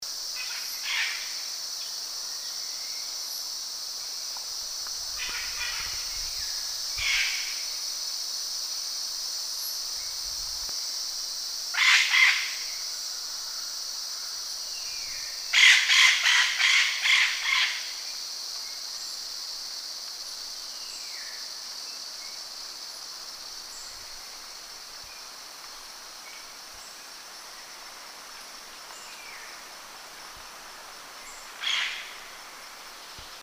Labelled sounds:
Eclectus Parrot (Eclectus roratus)
- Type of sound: flight call
- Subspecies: solomonensis
- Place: Isabel Island - 500m sw of Tiratonga village, Solomon Islands
- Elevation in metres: 550
- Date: 2015-09-25 07:56